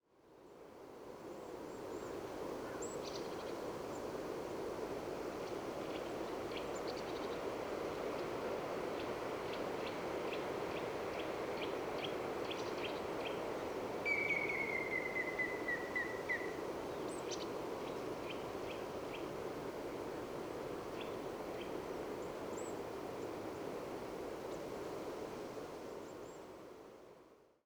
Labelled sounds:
Grey-headed Woodpecker (Picus canus)
- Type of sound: call
- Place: Hällögern; Västerbotten, Sweden
- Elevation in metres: 0
- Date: 2023-09-17 08:00
- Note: Calling from Douglas Fir